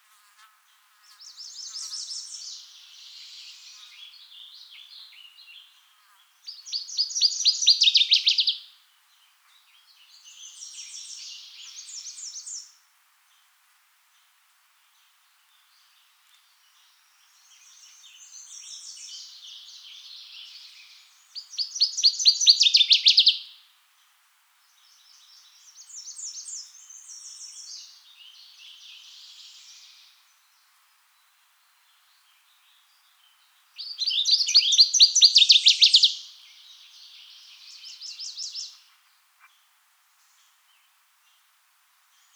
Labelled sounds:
Northern Waterthrush (Parkesia noveboracensis)
- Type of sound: song